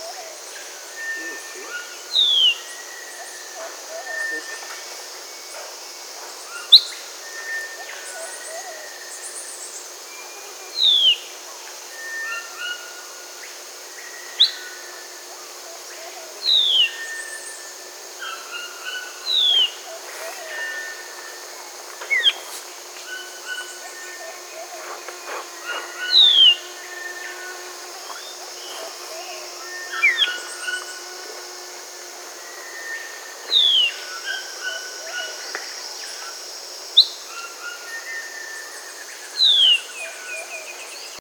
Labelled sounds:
Epaulet Oriole (Icterus cayanensis)
- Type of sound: call?
- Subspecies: chrysocephalus
- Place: Yasuní Research Station, Parque Nacional Yasuní, Orellana, Ecuador
- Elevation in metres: 280
- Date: 2008-01-06 10:00